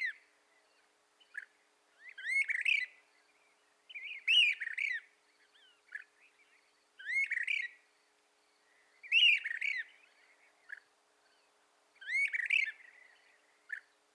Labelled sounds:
Brown-crested Flycatcher (Myiarchus tyrannulus)
- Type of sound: dawn song